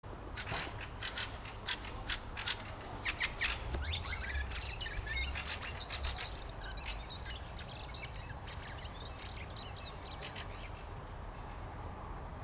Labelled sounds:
Fieldfare (Turdus pilaris)
- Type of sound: call, song
- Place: Noyabrsk, Gorod Noyabr'sk, Yamalo-Nenetskiy, Russian Federation
- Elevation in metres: 100
- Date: 2018-06-03 11:30